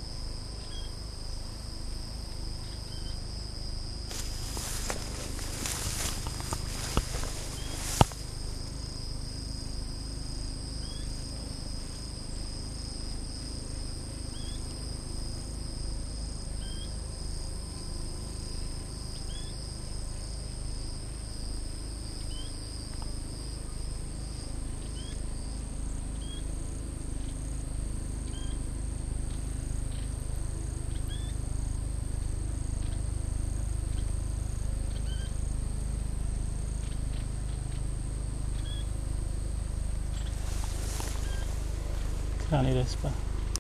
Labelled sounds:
Plain-crowned Spinetail (Synallaxis gujanensis)
- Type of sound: call